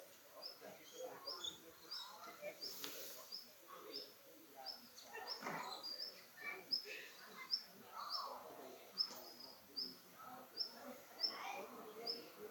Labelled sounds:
Black Redstart (Phoenicurus ochruros)
- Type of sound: alarm call, call
- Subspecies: gibraltariensis
- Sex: female
- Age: adult
- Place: Hohenburg Abzw. Hammermühle (near Hohenburg), Oberpfalz, Bayern, Germany
- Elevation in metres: 400
- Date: 2023-05-19 19:00